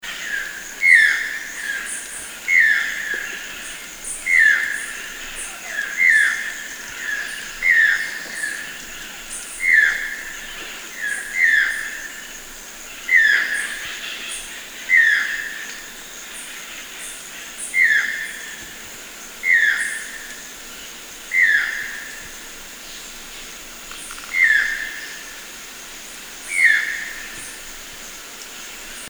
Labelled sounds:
Channel-billed Toucan (Ramphastos vitellinus)
- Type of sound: canto
- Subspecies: culminatus
- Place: Mutum - Transecto 6 - MD, Porto Velho-RO, Rondônia, Brazil
- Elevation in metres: 100
- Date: 2015-10-25 08:00